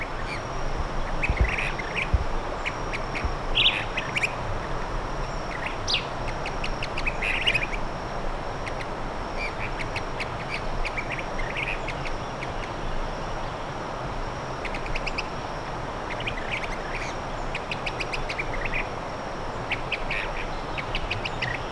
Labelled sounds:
Brown-crested Flycatcher (Myiarchus tyrannulus)
- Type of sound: call, song
- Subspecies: cooperi
- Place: Cayo; Mountain Pine Ridge Forest Reserve, San Miguel Line, Belize
- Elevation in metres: 410
- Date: 2016-05-12 06:30
- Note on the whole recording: Upperstory pine near river. Same individual as XC319088. Field Number: BZ2016 JRS 072